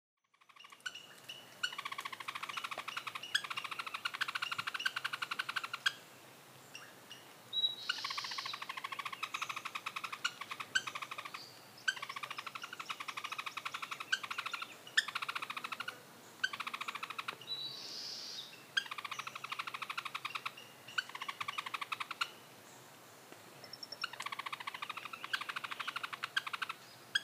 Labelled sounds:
Sepia-capped Flycatcher (Leptopogon amaurocephalus)
- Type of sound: alarm call, song
- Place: Sao Jose dos Campos, state of Sao Paulo, Brazil
- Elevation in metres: 700
- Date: 2013-07-07 10:30